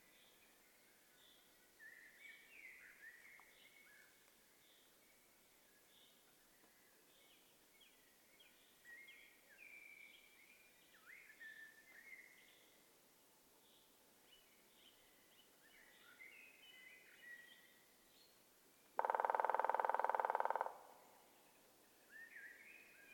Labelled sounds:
Grey-headed Woodpecker (Picus canus)
- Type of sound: drumming